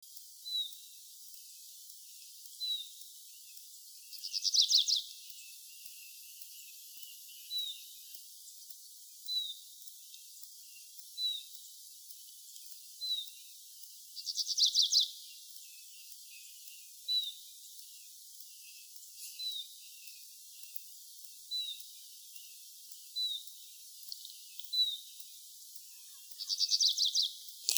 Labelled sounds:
Stripe-tailed Yellow Finch (Sicalis citrina)
- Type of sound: call, song
- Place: Pompéu, Minas Gerais, Brazil
- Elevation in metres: 700
- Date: 2022-05-12 07:00